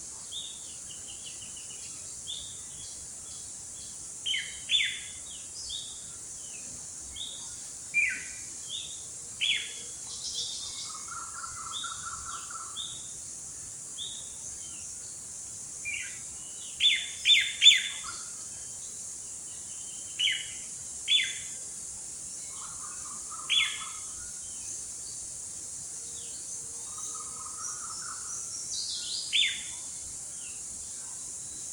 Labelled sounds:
Scarlet-rumped Cacique (Cacicus microrhynchus)
- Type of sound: song